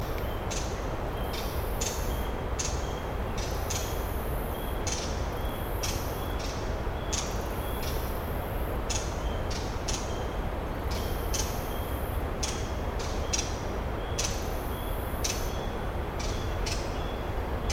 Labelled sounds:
Lineated Foliage-gleaner (Syndactyla subalaris)
- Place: Sonson Old trail to Magdalena river. Antioquia department, Colombia
- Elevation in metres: 2400
- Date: 2008-04-26 10:20